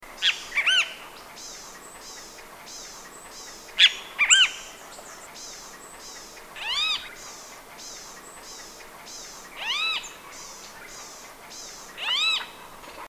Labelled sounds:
Great Kiskadee (Pitangus sulphuratus)
- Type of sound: call, song
- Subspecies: derbianus
- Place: Oaxaca: West of Tehuantepec (north of rd), Mexico
- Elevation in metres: 100
- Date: 2015-03-24 08:23